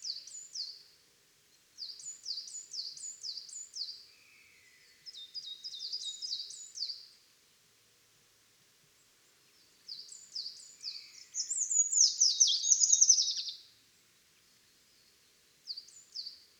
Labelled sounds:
Eurasian Treecreeper (Certhia familiaris)
- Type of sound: song